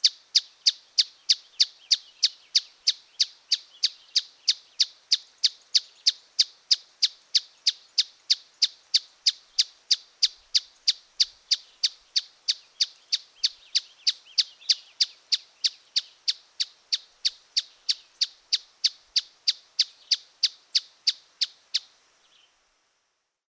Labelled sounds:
Planalto Tapaculo (Scytalopus pachecoi)
- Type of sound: song